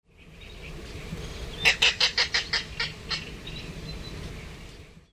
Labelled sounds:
Little Bittern (Ixobrychus minutus)
- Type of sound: call
- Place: Concordia sulla Secchia, Provincia di Modena, Emilia-Romagna, Italy
- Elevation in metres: 10
- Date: 2017-06-21 08:55